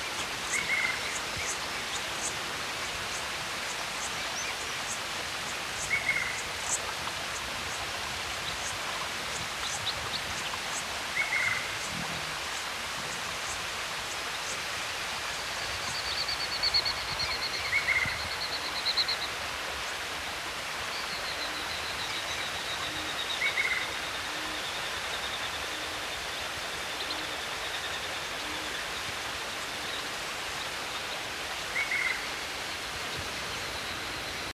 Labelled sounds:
Chami Antpitta (Grallaria alvarezi)
- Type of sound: song